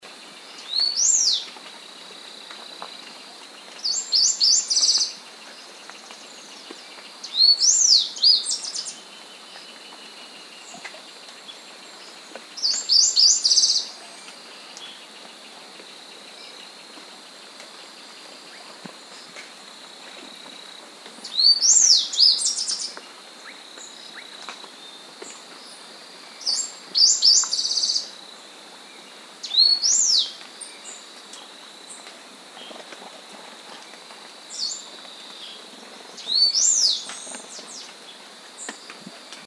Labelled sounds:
Tricolored Brushfinch (Atlapetes tricolor)
- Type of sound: song
- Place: Villa Rica area, Pasco, Peru
- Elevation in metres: 1830
- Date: 2008-05-06 07:42